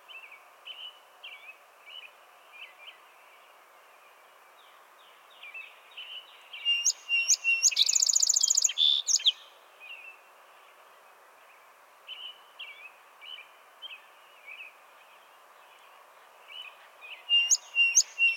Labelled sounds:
Song Sparrow (Melospiza melodia)
- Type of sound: song